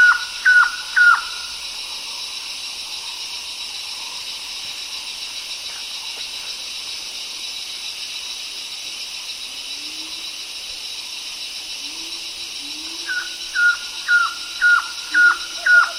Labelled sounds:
Red-headed Trogon (Harpactes erythrocephalus)
- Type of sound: song